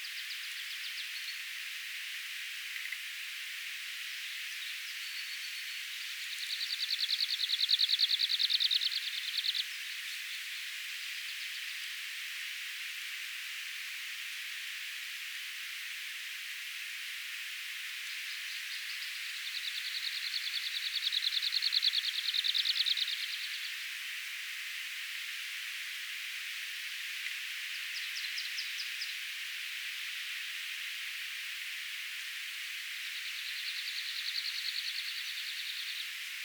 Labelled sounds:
Arctic Warbler (Phylloscopus borealis)
- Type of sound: song